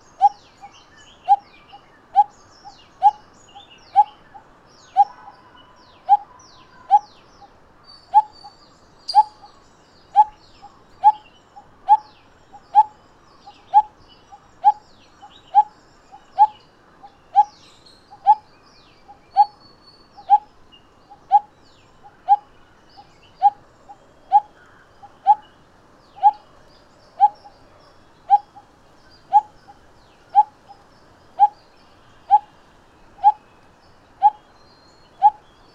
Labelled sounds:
Coppersmith Barbet (Psilopogon haemacephalus)
- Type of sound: song